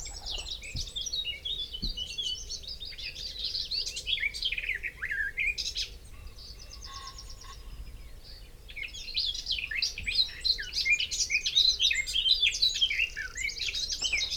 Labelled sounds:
Garden Warbler (Sylvia borin)
- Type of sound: song